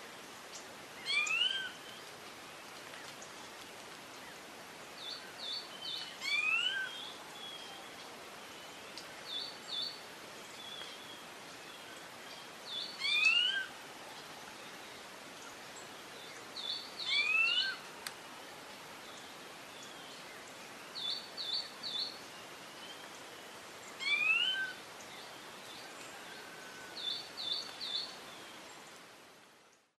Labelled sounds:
Ecuadorian Thrush (Turdus maculirostris)
- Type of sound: call